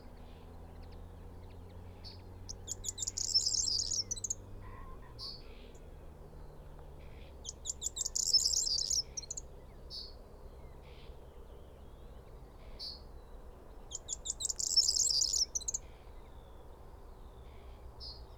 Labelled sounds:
Corn Bunting (Emberiza calandra)
- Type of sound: duet, song
- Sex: male
- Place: Ryedale District, (near Helperthorpe), North Yorkshire, England, United Kingdom
- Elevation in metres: 80
- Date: 2021-04-20 06:23
- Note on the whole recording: Corn bunting song ... dpa 4060s in parabolic to MixPre3 ... not edited ... back ground noise